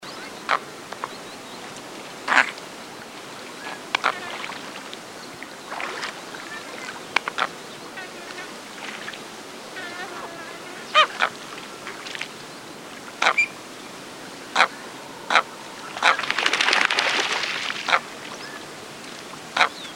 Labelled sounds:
Andean Coot (Fulica ardesiaca)
- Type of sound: call, calls
- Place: Imbabura: Lago San Pablo, Ecuador
- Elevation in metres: 2687
- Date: 2015-10-11 10:50